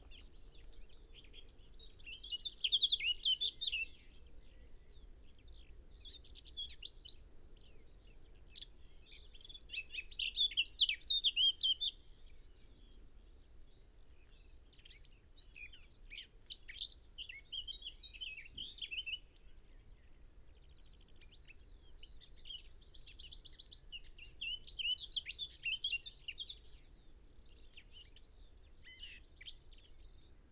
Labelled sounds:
Eurasian Blackcap (Sylvia atricapilla)
- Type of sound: song
- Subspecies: atricapilla
- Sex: male
- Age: adult
- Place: Ryedale District, (near West Lutton), North Yorkshire, England, United Kingdom
- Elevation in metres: 90
- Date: 2020-05-17 08:08